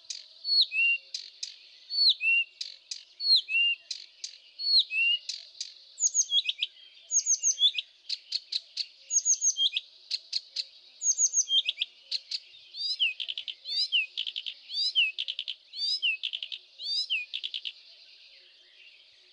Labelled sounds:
Blyth's Reed Warbler (Acrocephalus dumetorum)
- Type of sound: song